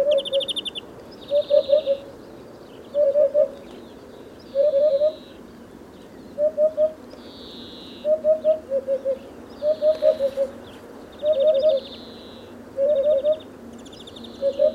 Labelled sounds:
Eurasian Hoopoe (Upupa epops)